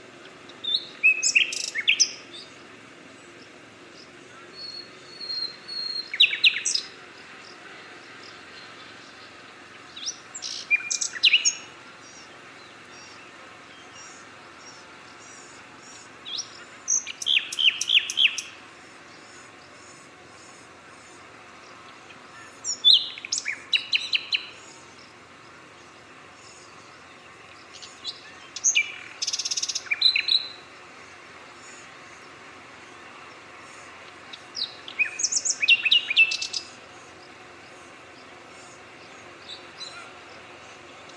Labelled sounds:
Common Nightingale (Luscinia megarhynchos)
- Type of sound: song